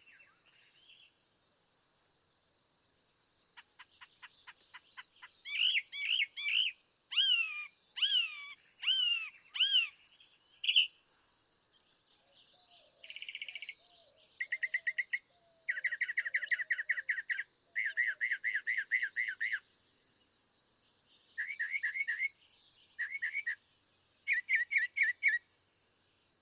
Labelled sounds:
Northern Mockingbird (Mimus polyglottos)